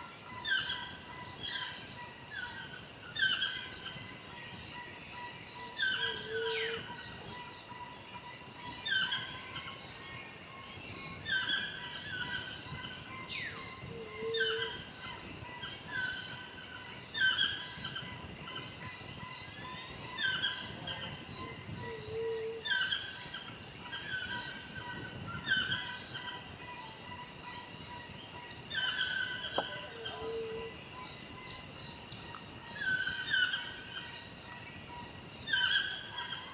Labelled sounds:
Crested Guan (Penelope purpurascens)
- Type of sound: call